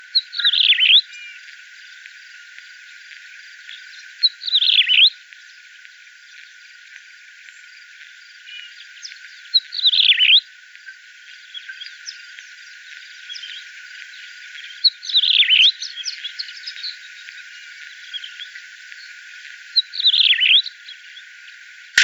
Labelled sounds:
Levaillant's Cisticola (Cisticola tinniens)
- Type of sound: song
- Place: Klerksdorp (near Stilfontein), Southern DC, North West, South Africa
- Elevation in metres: 1300
- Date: 2018-01-24 05:00
- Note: Calling from thick bed of reeds